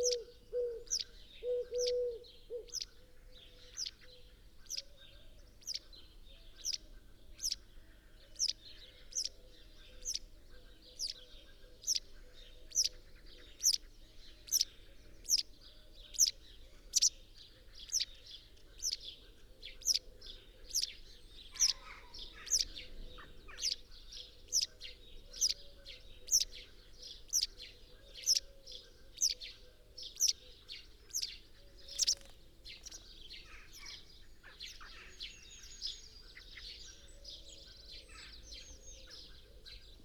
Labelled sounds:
White Wagtail (Motacilla alba)
- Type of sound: call